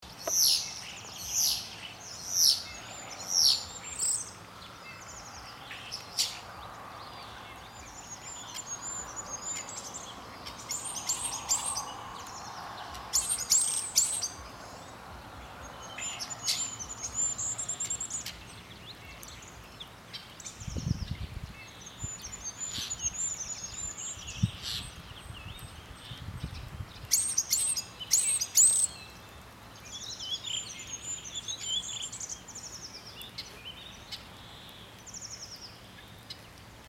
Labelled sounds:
Common Starling (Sturnus vulgaris)
- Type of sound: song
- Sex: male
- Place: Smiltene, Smiltenes pilsēta, Smiltene Municipality, Latvia
- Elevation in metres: 110
- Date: 2016-04-22 08:00